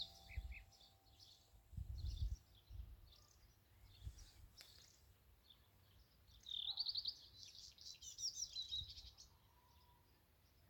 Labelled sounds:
Common Redstart (Phoenicurus phoenicurus)
- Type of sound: aberrant, song
- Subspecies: phoenicurus
- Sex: male
- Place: Seltisberg, Liestal, Basel-Landschaft, Switzerland
- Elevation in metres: 500
- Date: 2020-05-01 10:00
- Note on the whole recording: recorder: Bahar Sezer same bird as XC552256 and XC552257, XC553451, XC553452, XC553453 mixed singer daytime not known